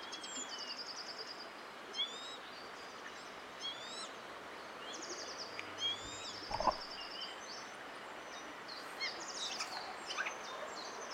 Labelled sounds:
Common Starling (Sturnus vulgaris)